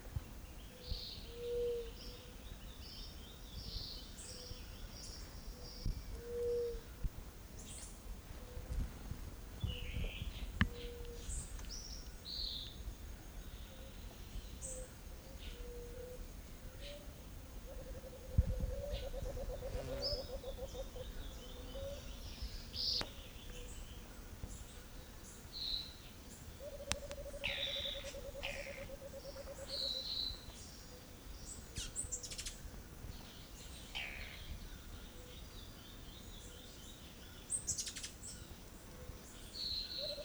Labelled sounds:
Red-headed Barbet (Eubucco bourcierii)